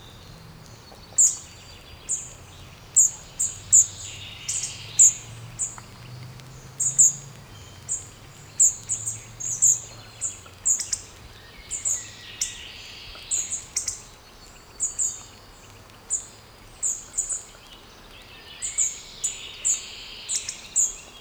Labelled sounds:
Hawfinch (Coccothraustes coccothraustes)
- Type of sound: call